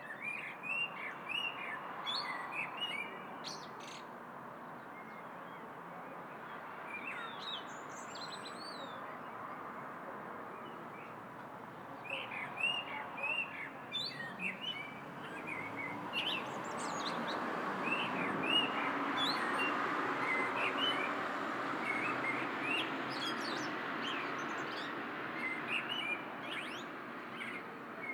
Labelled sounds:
Common Blackbird (Turdus merula)
- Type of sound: song